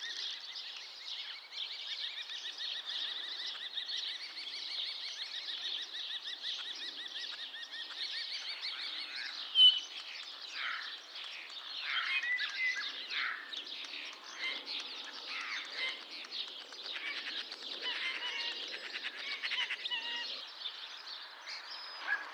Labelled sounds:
Common Starling (Sturnus vulgaris)